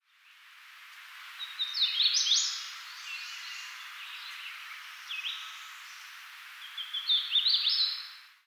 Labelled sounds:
Hooded Warbler (Setophaga citrina)
- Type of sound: song
- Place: Crow's Nest Natural Area Preserve, Stafford County, Virginia, United States
- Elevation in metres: 40
- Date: 2015-05-16 10:00
- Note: Field Number: VA2015 JRS 06